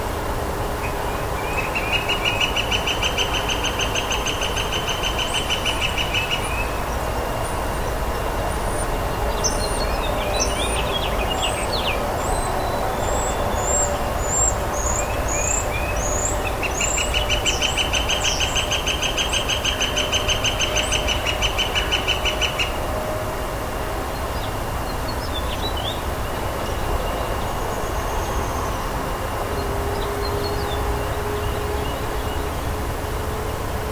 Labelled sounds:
Northern Flicker (Colaptes auratus)
- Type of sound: song
- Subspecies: luteus
- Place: Yard, Croton, New York, United States
- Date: 2015-04-18 11:10